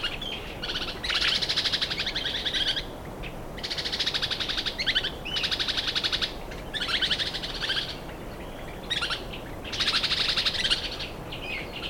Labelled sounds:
Western Fire-eye (Pyriglena maura)